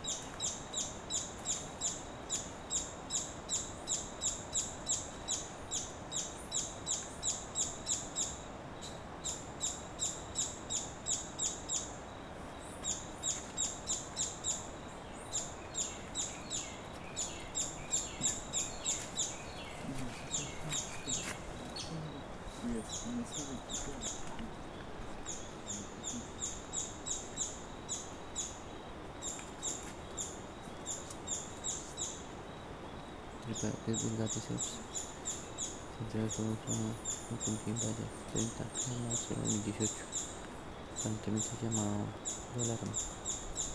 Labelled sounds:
Streak-capped Treehunter (Thripadectes virgaticeps)
- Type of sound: song